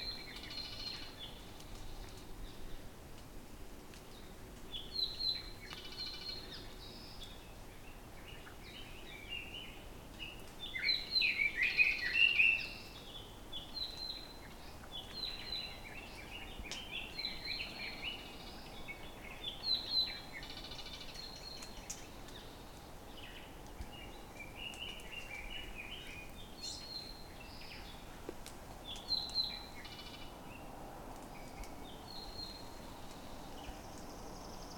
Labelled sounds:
Apapane (Himatione sanguinea)
- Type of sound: call